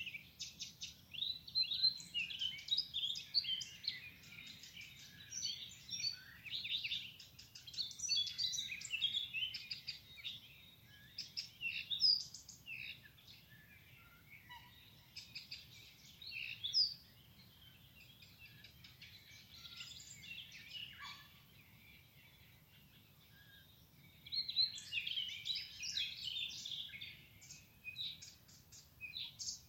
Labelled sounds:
Blyth's Reed Warbler (Acrocephalus dumetorum)
- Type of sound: song